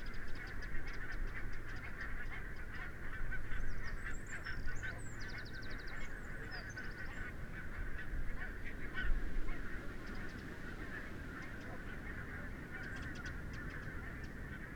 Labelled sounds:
Barnacle Goose (Branta leucopsis)